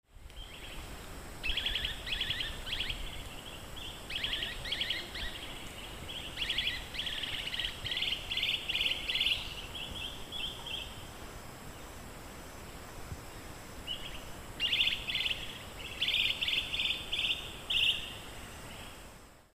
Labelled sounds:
Yellow-throated Flycatcher (Conopias parvus)
- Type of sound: song
- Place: camp Aya, Trinité Nature Reserve, French Guiana
- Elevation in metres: 120
- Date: 2009-10-21 12:05
- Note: two birds chasing each other or displaying